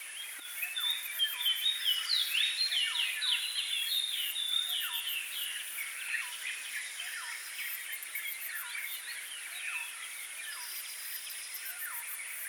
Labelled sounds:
Green White-eye (Zosterops stuhlmanni)
- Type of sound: song